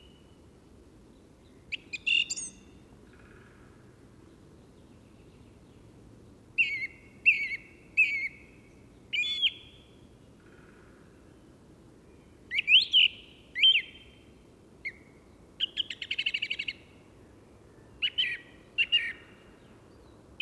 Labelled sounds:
Song Thrush (Turdus philomelos)
- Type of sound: song